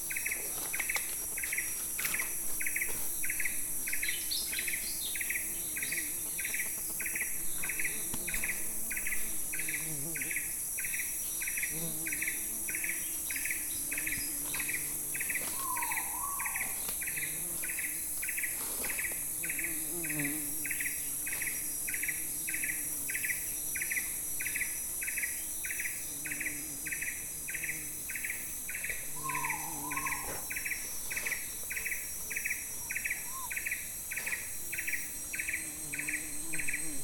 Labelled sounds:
Blue-eared Barbet (Psilopogon duvaucelii)